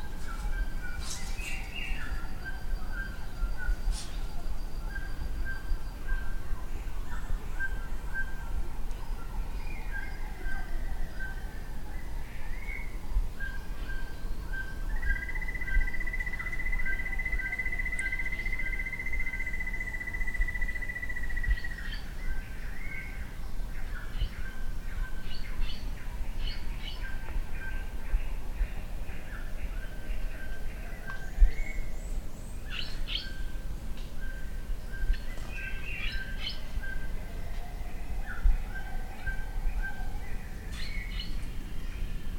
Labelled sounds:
White-necked Puffbird (Notharchus hyperrhynchus)
- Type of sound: song